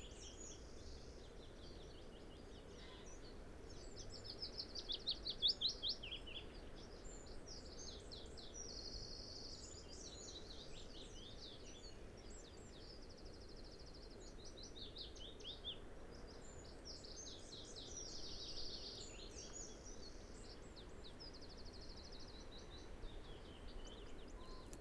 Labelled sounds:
Willow Warbler (Phylloscopus trochilus)